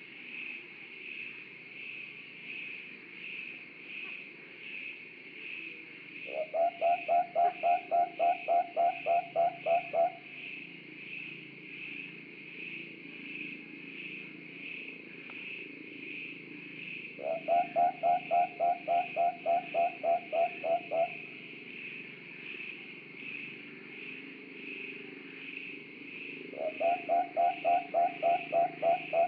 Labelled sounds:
Alor Boobook (Ninox plesseni)
- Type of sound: song